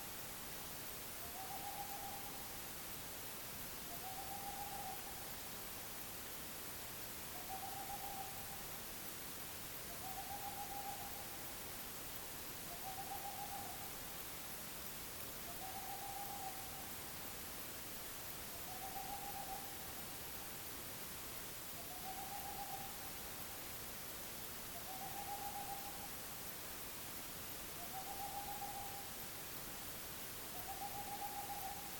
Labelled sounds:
Boreal Owl (Aegolius funereus)
- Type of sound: song